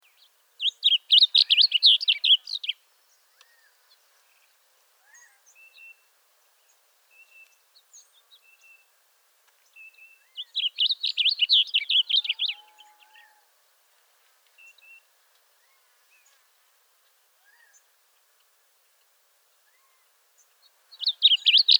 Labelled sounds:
Blue Grosbeak (Passerina caerulea)
- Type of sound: song
- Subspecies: interfusa
- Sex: male
- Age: adult
- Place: San Simon Cienega, Cochise County, Arizona, United States
- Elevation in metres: 1100
- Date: 2020-05-18 07:16
- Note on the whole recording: male singing from an exposed set of perches on dead branches on top of a row of tamarisks, changing branches and/or turning around multiple times